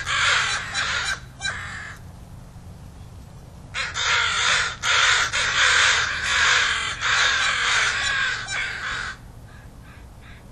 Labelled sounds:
American Crow (Corvus brachyrhynchos)
- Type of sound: call